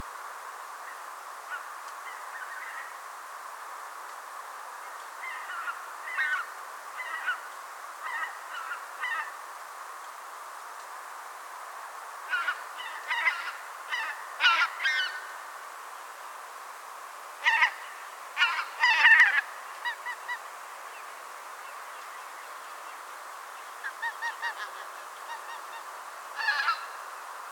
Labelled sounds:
Greater White-fronted Goose (Anser albifrons)
- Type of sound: flight call
- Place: Maarn, Utrechtse Heuvelrug, Utrecht, Netherlands
- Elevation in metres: 10
- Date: 2018-10-28 02:00